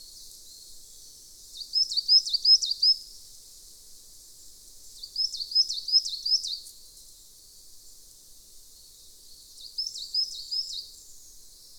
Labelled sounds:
Coal Tit (Periparus ater)
- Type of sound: song
- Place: San Severino lucano, Provincia di Potenza, Basilicata, Italy
- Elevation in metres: 1500
- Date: 2017-06-18 10:00